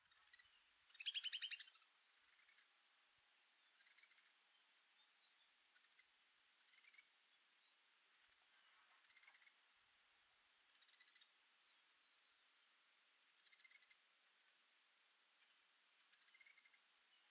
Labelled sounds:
Little Grey Woodpecker (Dendropicos elachus)
- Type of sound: call
- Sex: male
- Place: Gandiolais, Saint-Louis, Senegal
- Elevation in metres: 10
- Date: 2016-04-01 07:45